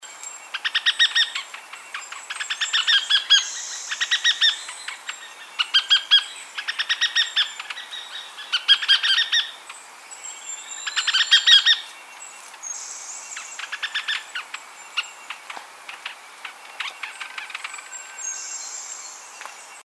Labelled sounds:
Black-throated Spinetail (Synallaxis castanea)
- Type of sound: song
- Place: Cortada de Maya road, Colonia Tovar, Aragua, Venezuela
- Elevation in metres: 2050
- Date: 2005-10-11 06:30
- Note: duet from pair